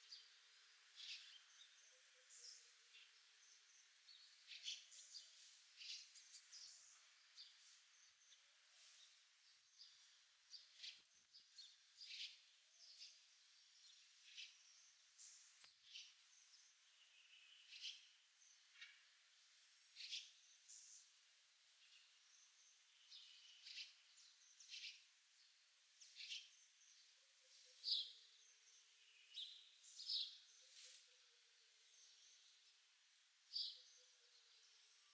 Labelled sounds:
House Sparrow (Passer domesticus)
- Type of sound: call